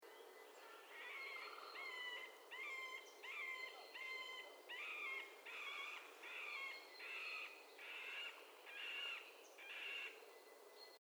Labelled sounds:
Middle Spotted Woodpecker (Dendrocoptes medius)
- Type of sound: song
- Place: NSG Kirchheimer Wasen, Baden-Württemberg, Germany
- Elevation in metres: 180
- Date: 2014-02-16 10:00